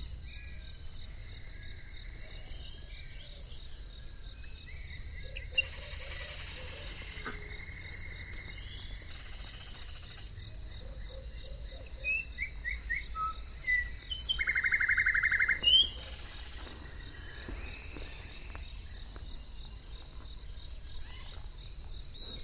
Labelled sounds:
Banded Wren (Thryophilus pleurostictus)
- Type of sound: song